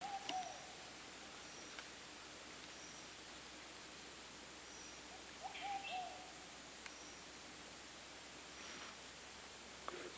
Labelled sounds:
Ruddy Pigeon (Patagioenas subvinacea)
- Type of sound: song
- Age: adult
- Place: Sinop, Cascalheiras - Mato Grosso, Brazil
- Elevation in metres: 340
- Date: 2023-02-18 10:11
- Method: in the hand